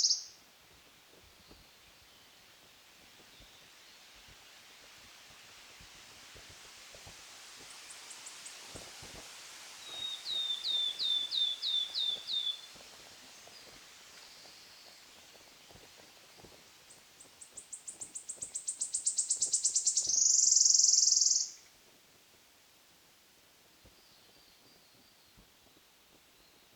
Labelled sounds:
Wood Warbler (Phylloscopus sibilatrix)
- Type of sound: song